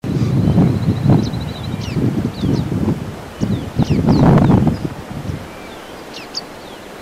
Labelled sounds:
Plum-headed Finch (Aidemosyne modesta)
- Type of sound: call
- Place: Bowra Station, near Cunnamulla, Queensland, Australia
- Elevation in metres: 200
- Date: 2014-10-03 10:30